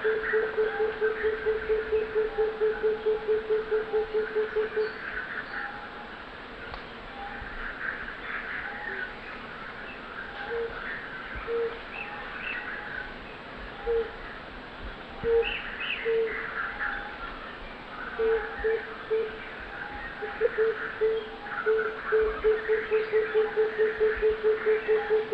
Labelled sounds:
Tambourine Dove (Turtur tympanistria)
- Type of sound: song